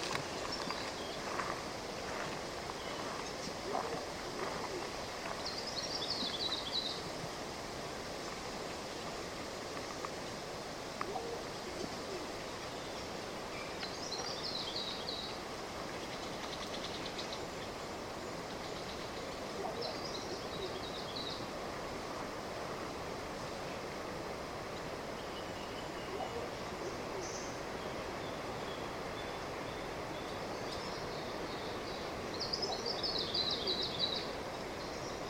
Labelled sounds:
Tropical Scrubwren (Sericornis beccarii)
- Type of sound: call